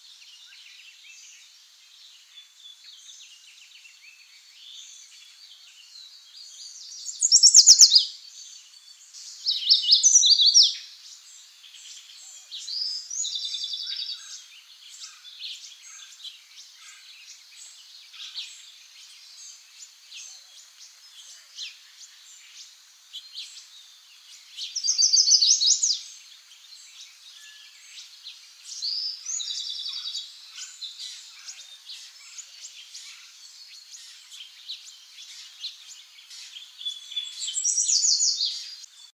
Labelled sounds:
American Yellow Warbler (Setophaga aestiva)
- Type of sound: song